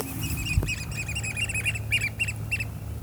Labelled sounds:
American Oystercatcher (Haematopus palliatus)
- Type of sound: call
- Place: Paredones, Ahome, Sinaloa, Mexico
- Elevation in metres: 0
- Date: 2020-01-12 07:30